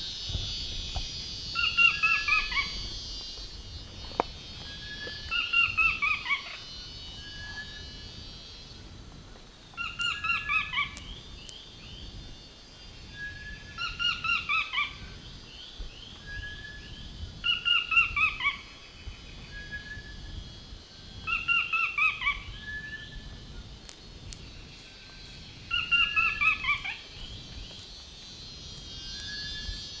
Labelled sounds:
Buff-throated Foliage-gleaner (Automolus ochrolaemus)
- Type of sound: call
- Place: Noel Kempff Mercado National Park, Los Fierros, Bolivia
- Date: 2002-10-27
- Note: Perch height 1 m. Distance to mike: 10 m. Response to playback. Bird approached on playback. series of calls/songs. Habitat: Evergreen lowland forest, Terra firme forest. Ref: NKM01A66